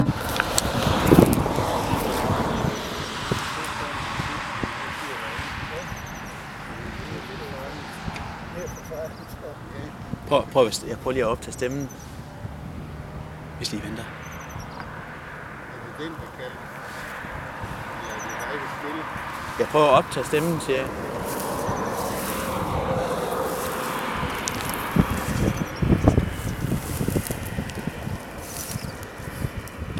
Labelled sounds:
Siberian Accentor (Prunella montanella)
- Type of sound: call
- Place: Hirtshals, Hjørring Municipality, North Denmark Region, Denmark
- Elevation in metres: 5
- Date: 2016-12-17 13:30